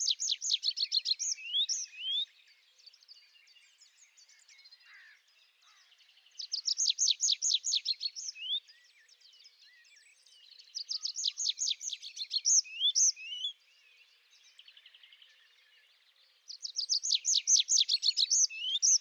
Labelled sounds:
Tree Pipit (Anthus trivialis)
- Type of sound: song